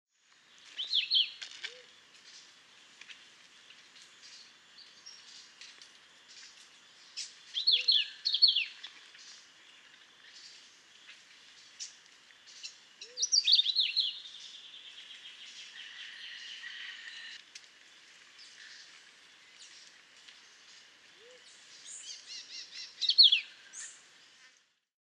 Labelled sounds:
Golden-fronted Greenlet (Pachysylvia aurantiifrons)